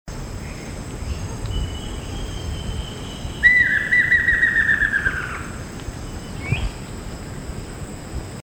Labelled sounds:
Buff-throated Woodcreeper (Xiphorhynchus guttatus)
- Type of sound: call
- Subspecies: guttatoides
- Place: Sucumbíos: Garzacocha, Ecuador
- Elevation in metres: 190
- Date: 2007-10-06